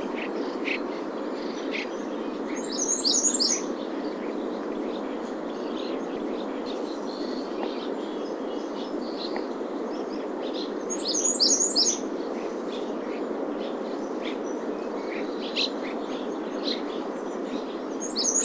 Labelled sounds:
American Redstart (Setophaga ruticilla)
- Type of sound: song